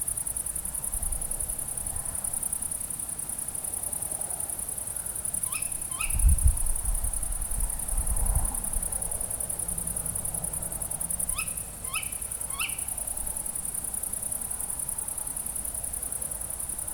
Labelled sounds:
Tawny Owl (Strix aluco)
- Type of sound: flight call